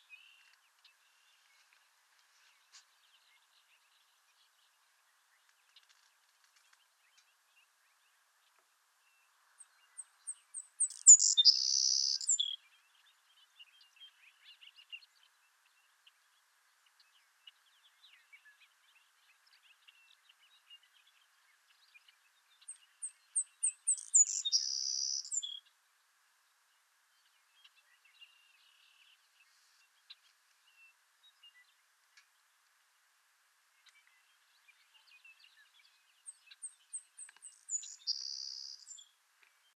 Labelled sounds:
Savannah Sparrow (Passerculus sandwichensis)
- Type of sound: song